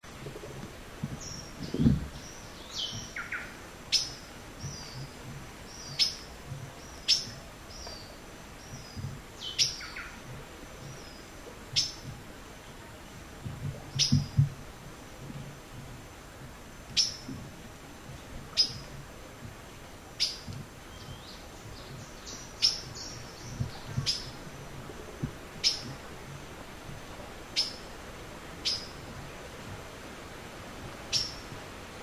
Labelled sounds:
Silver-beaked Tanager (Ramphocelus carbo)
- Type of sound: song
- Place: Puerto Lopez, Rio Humea (meta), Colombia
- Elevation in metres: 100
- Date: 2010-10-11 07:00